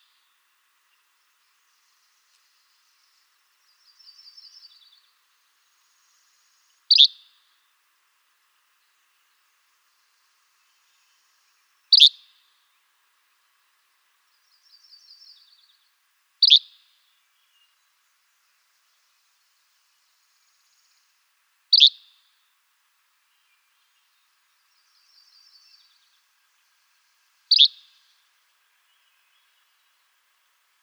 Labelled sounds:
Yellow-bellied Flycatcher (Empidonax flaviventris)
- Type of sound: song